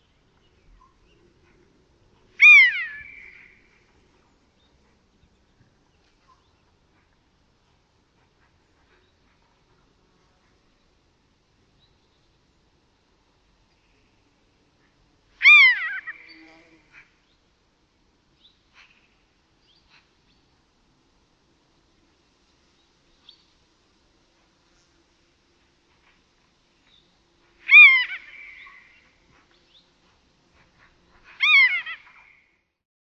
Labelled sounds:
Common Buzzard (Buteo buteo)
- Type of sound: call